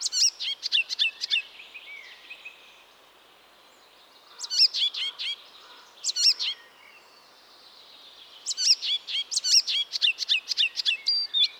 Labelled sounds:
Icterine Warbler (Hippolais icterina)
- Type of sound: song